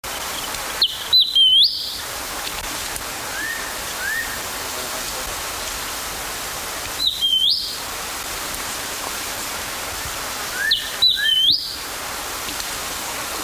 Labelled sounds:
Southern Scrub Robin (Drymodes brunneopygia)
- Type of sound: song
- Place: Round Hill NR, New South Wales, Australia
- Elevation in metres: 180
- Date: 1988-09-26 10:30